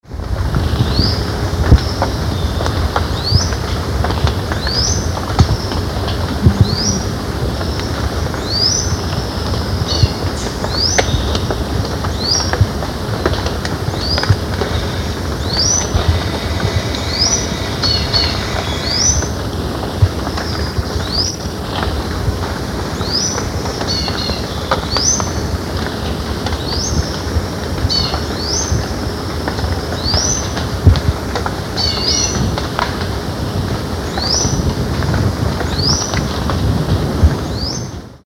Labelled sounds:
White-winged Tanager (Piranga leucoptera)
- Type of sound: call
- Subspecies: ardens
- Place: Morona-Santiago: e-slope Cord. de Cutucú: Uuntsuants, Ecuador
- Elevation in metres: 1000
- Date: 2002-01-27